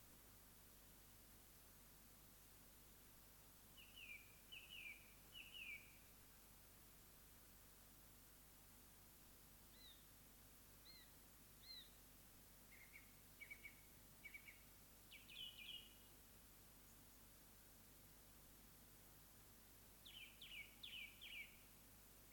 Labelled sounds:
Song Thrush (Turdus philomelos)
- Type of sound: song